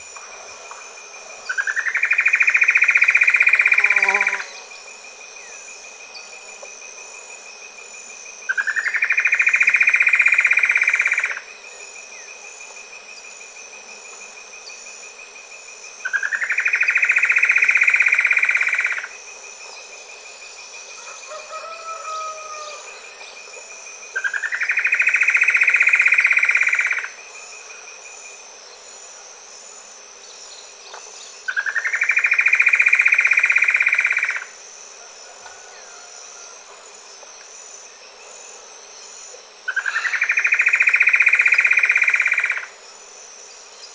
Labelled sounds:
Plumbeous Antbird (Myrmelastes hyperythrus)
- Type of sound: song